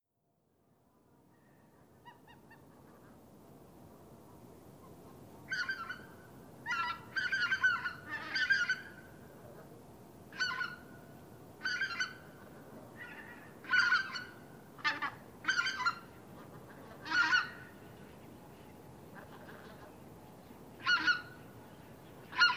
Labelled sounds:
Greater White-fronted Goose (Anser albifrons)
- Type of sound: flight call
- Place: Arnhem, Arnhem, Gelderland, Netherlands
- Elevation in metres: 10
- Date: 2017-02-28 02:24